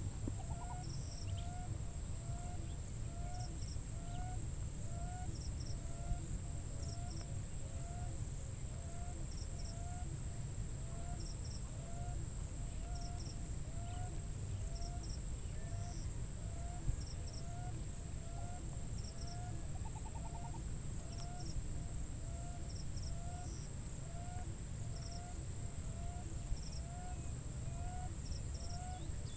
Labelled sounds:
Red-chested Flufftail (Sarothrura rufa)
- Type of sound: song